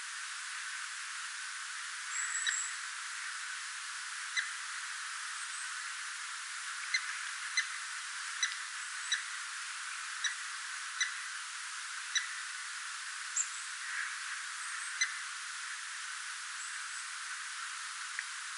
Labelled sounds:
Grey-headed Woodpecker (Picus canus)
- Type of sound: call